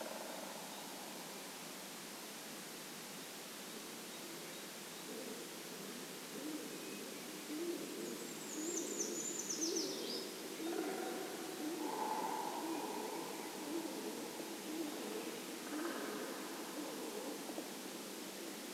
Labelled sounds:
Stock Dove (Columba oenas)